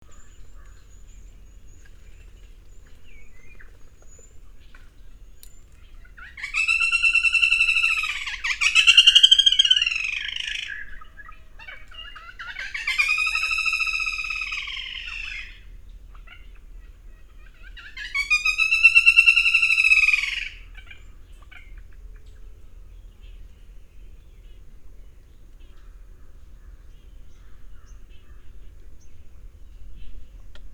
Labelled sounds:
Black-rumped Flameback (Dinopium benghalense)
- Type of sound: call
- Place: Paikul Village, Melauli, Goa, India
- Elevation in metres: 100
- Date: 2010-05-06 18:00